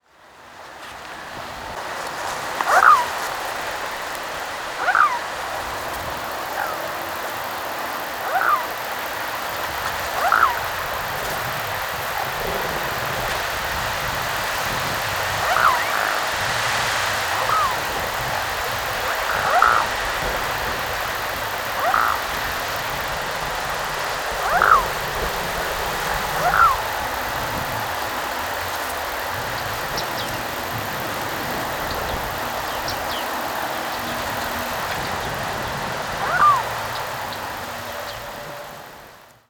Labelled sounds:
Mute Swan (Cygnus olor)
- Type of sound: call
- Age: adult
- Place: Løgstrup, Viborg Municipality, Central Denmark Region, Denmark
- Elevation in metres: 0
- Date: 2022-08-22 16:32
- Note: Low frequency noise reduction through EQ